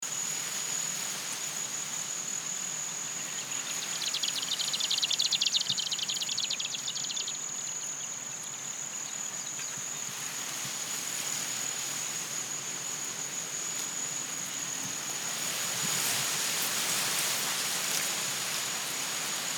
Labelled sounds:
Marsh Grassbird (Helopsaltes pryeri)
- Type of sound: flight call, song
- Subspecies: pryeri
- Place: Tonegawa, Chiba Prefecture, Japan
- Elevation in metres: 0
- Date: 2013-06-29 09:40
- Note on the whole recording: This is a vocalisation given during a display flight, rather unusual for a Locustella warbler. The reeds are growing in shallow water. The birds go up 4-7m during the display